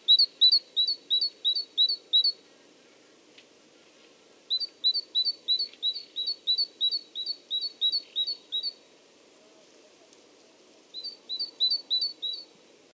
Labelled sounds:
Great Tit (Parus major)
- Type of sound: song